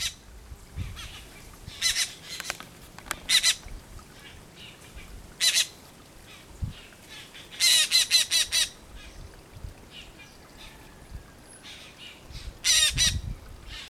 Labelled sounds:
Bushy-crested Jay (Cyanocorax melanocyaneus)
- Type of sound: call
- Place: Parque Nacional La Tigra, Honduras
- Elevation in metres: 1490
- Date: 2012-06-12